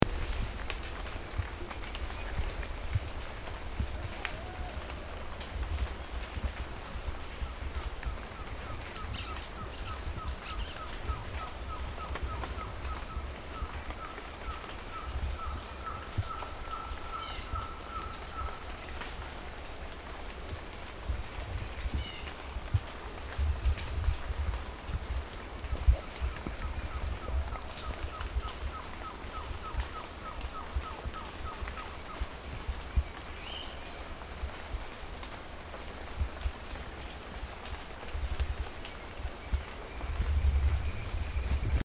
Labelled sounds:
Glittering-bellied Emerald (Chlorostilbon lucidus)
- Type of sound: call
- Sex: female
- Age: adult
- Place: RPPN Estação Veracel, Porto Seguro-BA, Bahia, Brazil
- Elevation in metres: 80
- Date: 2022-07-03 07:00